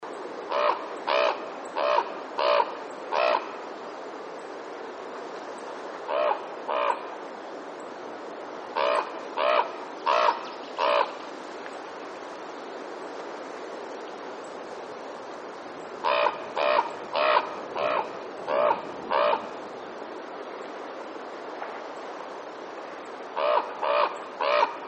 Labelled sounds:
Northern Raven (Corvus corax)
- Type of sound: call
- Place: Narvak Lake north, Gates of the Arctic National Preserve, AK, United States
- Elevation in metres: 180
- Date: 2014-06-11 17:05